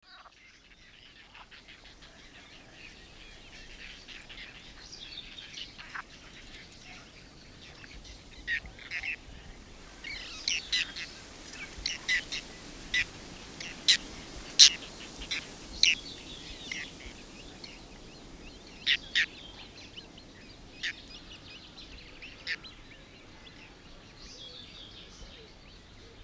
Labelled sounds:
Whiskered Tern (Chlidonias hybrida)
- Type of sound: flight call
- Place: Marcilly-en-Gault, Loir-et-Cher, Centre, France
- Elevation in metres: 110
- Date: 1993-05-22 10:00